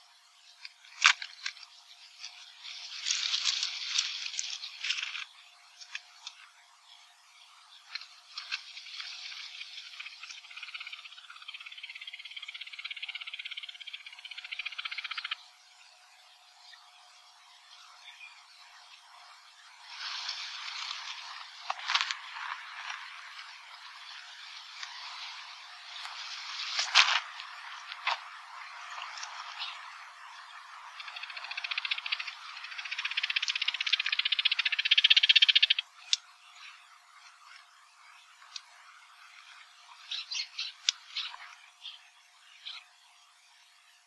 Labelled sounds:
Socotra Warbler (Incana incana)